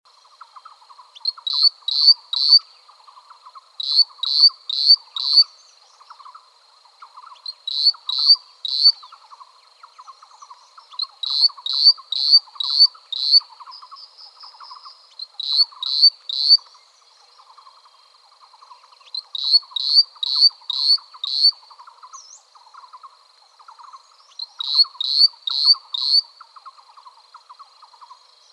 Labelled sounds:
Dalat Bush Warbler (Locustella idonea)
- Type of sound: song
- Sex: male
- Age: adult
- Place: Phường 4 (near Thành phố Đà Lạt), Thành phố Đà Lạt, Lâm Đồng, Vietnam
- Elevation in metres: 1500
- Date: 2023-03-18 07:00